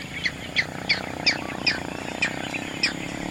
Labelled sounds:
Striated Heron (Butorides striata)
- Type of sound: call
- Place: Kuala Gula, Krian, Perak, Malaysia
- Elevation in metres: 0
- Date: 2013-09-02 08:30